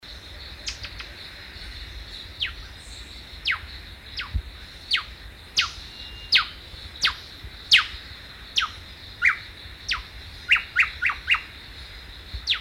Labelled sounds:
Oriole Whistler (Pachycephala orioloides)
- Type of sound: song
- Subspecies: christophori
- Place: Baranaigasi Ridge, Makira, Solomon Islands
- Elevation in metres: 900
- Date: 2006-11-30 06:00
- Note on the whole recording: Tape ref. B 158-167, 171-183, 196-202, 204-217